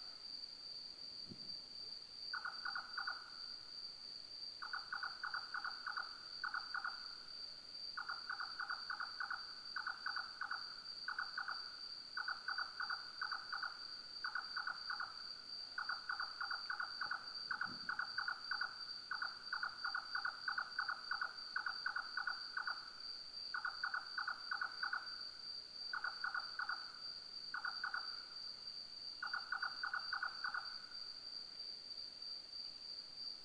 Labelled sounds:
Red-necked Nightjar (Caprimulgus ruficollis)
- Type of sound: song